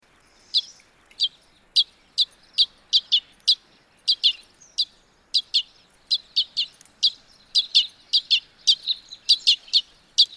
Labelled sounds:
Red Crossbill (Loxia curvirostra)
- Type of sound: call
- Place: Point Defiance Park, Tacoma, Pierce Co., Washington, United States
- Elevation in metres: 40
- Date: 2012-09-20 14:30
- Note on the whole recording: natural vocalizations; many calls from a large flock of 'type 3' birds. Most of the calls in this cut are 'chitoo' calls, given by juvenile birds, but there are also some flight calls and a few other weird calls that may be song fragments. These birds were all feeding near the top of tall, seeding hemlocks in tall second-growth mixed conifer forest